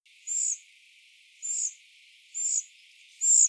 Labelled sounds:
Common Cuckoo (Cuculus canorus)
- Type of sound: begging call
- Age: juvenile
- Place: Amsterdam Science Park, Netherlands
- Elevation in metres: 0
- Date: 2014-08-15 13:00